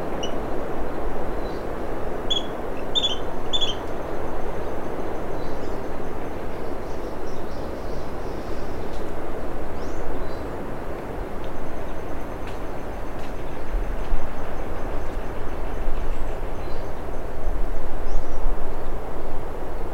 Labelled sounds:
Hangnest Tody-Tyrant (Hemitriccus nidipendulus)
- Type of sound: song